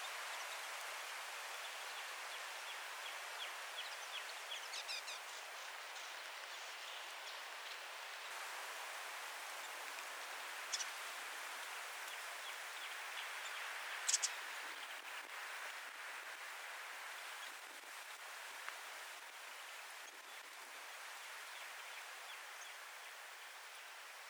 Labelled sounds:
Brown-headed Nuthatch (Sitta pusilla)
- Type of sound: call